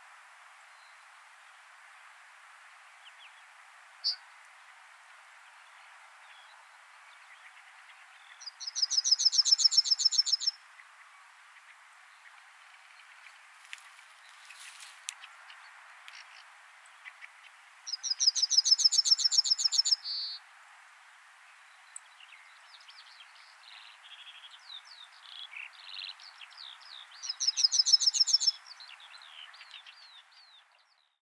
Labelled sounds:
Yellowhammer (Emberiza citrinella)
- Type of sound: song